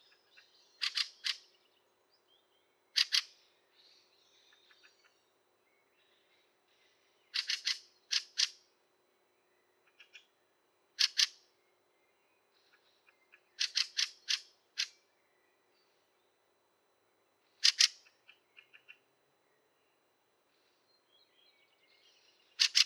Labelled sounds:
Fieldfare (Turdus pilaris)
- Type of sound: call